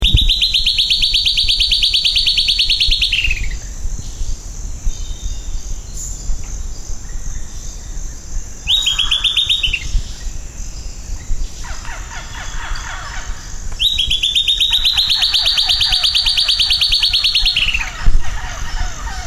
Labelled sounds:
Silvered Antbird (Sclateria naevia)
- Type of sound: song
- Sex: male
- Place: Careiro, Amazonas, Brazil
- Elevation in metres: 20
- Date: 2010-06-06 10:00